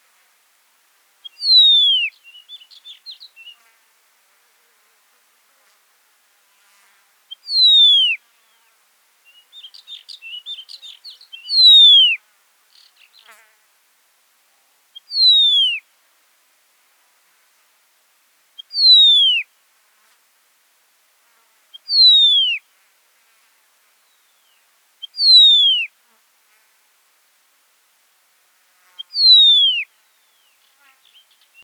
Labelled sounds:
Eastern Long-billed Lark (Certhilauda semitorquata)
- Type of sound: song